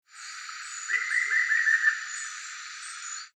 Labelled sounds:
Black-striped Woodcreeper (Xiphorhynchus lachrymosus)
- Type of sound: call
- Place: Esquinas lodge, Piedras Blancas NP, Puntarenas, Costa Rica
- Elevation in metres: 100
- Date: 2010-03-21 10:45